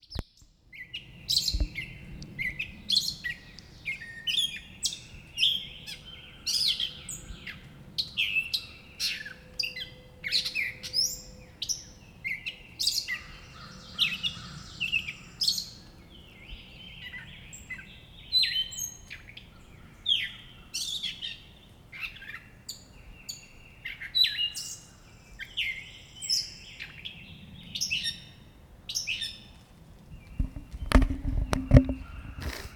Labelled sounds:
Grey Catbird (Dumetella carolinensis)
- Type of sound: song
- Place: Pennsylvania (near Jim Thorpe), Carbon County, Pennsylvania, United States
- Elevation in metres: 480
- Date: 2017-06-28 07:00